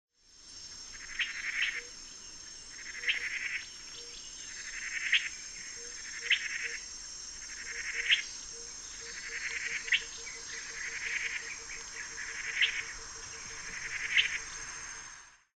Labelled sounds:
Rwenzori Batis (Batis diops)
- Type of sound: call
- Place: Echuya forest, Uganda
- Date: 2022-06-30 08:00